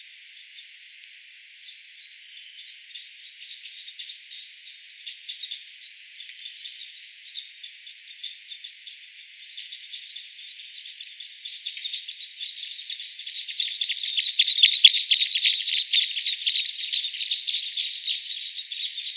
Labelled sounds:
Red Crossbill (Loxia curvirostra)
- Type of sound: song
- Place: Baikal Ringing Station, Tankhoy, Irkutsk, Russian Federation
- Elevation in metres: 440
- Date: 2018-06-06 16:57